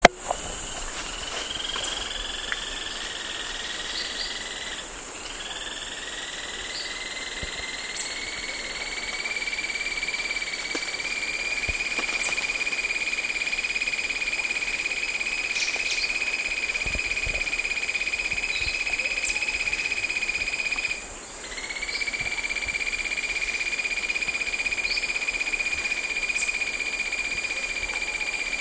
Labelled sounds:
Chestnut-winged Hookbill (Ancistrops strigilatus)
- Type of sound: call, song
- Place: Laguna Pelegrino, Caquetà, Colombia
- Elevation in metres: 180
- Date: 2016-01-31 13:00